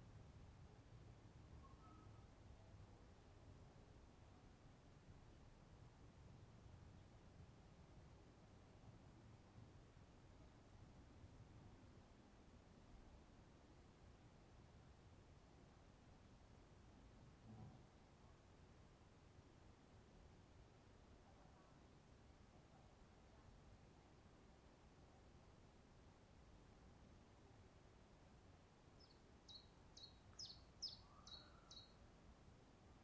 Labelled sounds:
Common Chiffchaff (Phylloscopus collybita)